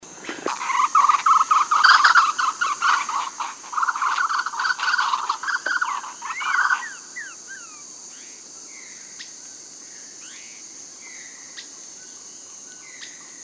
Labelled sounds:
Greater Ani (Crotophaga major)
- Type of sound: chorus
- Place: Parque Nacional da Amazônia, Brazil
- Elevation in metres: 90
- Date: 2000-09-03 17:11
- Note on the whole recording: in vegatation beside pond